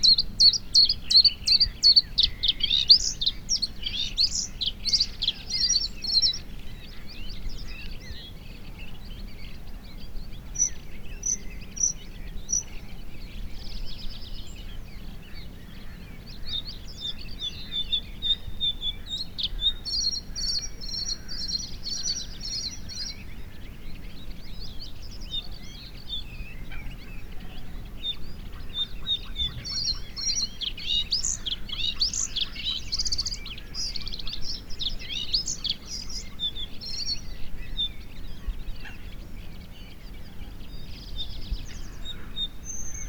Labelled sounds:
Bluethroat (Luscinia svecica)
- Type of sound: song
- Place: Brandenburg (near Schwedt/Oder), Gryfino County, Brandenburg, Germany
- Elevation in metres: 0
- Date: 2017-04-01 06:30